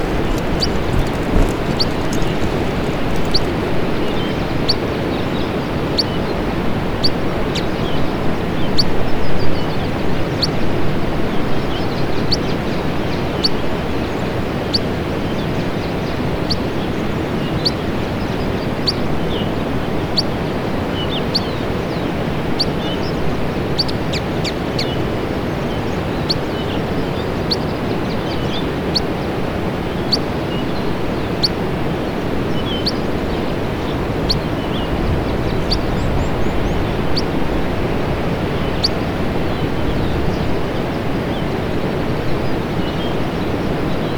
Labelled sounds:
White-throated Tyrannulet (Mecocerculus leucophrys)
- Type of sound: song
- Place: Muñamachay, La Paz, BO, Bolivia
- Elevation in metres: 3450
- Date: 2006-10-02 06:20
- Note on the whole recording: track T1126. Habitat: Cloudforest (edge). Weather: Cold, overcast. Perch height: 3m. Distance to observer: 10m. Id-ed by: Sight. Sex of main vocalizer: M?. Number vocalizing: 1